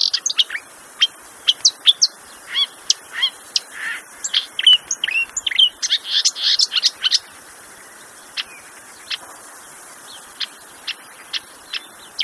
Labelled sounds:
Marsh Warbler (Acrocephalus palustris)
- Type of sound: song